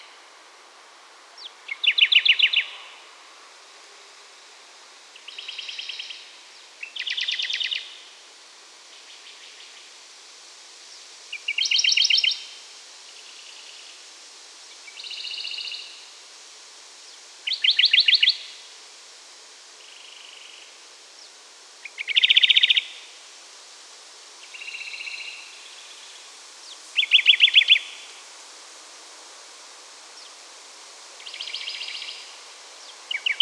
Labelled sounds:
Radde's Warbler (Phylloscopus schwarzi)
- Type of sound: song
- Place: Irkutsky District, Irkutsk Oblast, Russian Federation
- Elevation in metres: 550
- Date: 2019-06-28 12:00